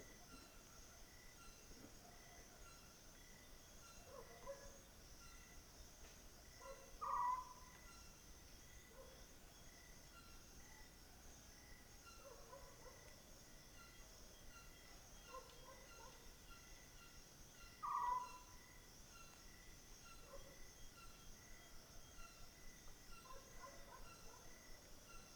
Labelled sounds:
African Scops Owl (Otus senegalensis)
- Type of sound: song